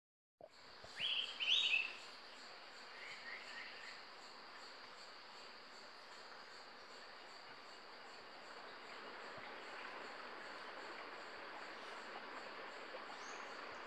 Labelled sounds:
Araripe Manakin (Antilophia bokermanni)
- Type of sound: song
- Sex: male
- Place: Nascente das Guaribas, Barbalha, Ceará, Brazil
- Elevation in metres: 800
- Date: 2018-11-13 15:00